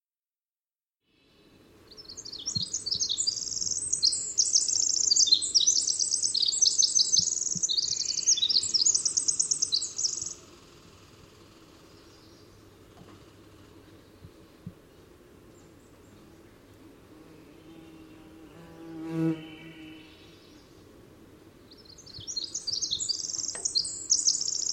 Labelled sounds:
Pacific Wren (Troglodytes pacificus)
- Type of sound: song
- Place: Fraser-Fort George F (near Upper Fraser), Fraser-Fort George, British Columbia, Canada
- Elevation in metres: 700
- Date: 2018-06-08 10:30
- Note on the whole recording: Bird calling from a low lying area in old growth mixed forest